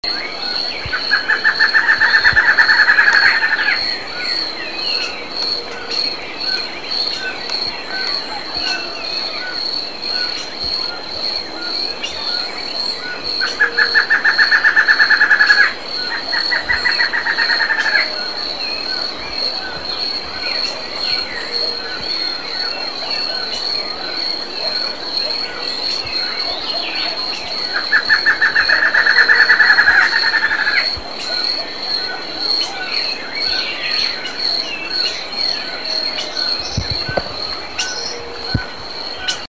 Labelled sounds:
Lined Antshrike (Thamnophilus tenuepunctatus)
- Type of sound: loudsong?
- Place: near Alto Dorado, Rio San Francisco drainage, Cajamarca, Peru